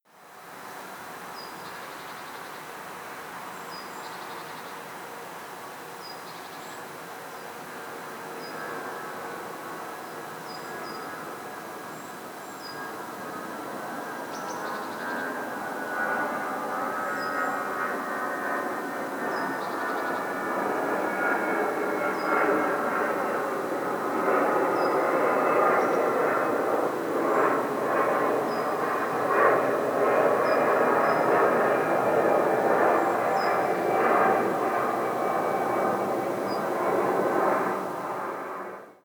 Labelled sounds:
Great Tit (Parus major)
- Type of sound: call
- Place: Monument A Georges Brugmann (near Jette), Bruxelles, Belgium
- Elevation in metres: 40
- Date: 2019-09-15 03:35
- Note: NFC recording Editing: amplify +20db, high pass filter 1 kHz -6db Plane passing over